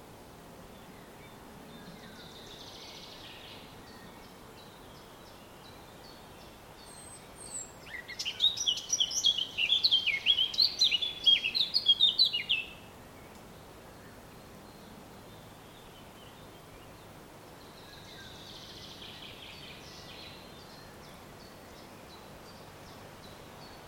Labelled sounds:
Eurasian Blackcap (Sylvia atricapilla)